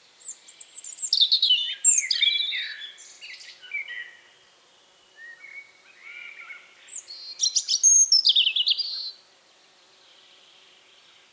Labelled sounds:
European Robin (Erithacus rubecula)
- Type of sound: song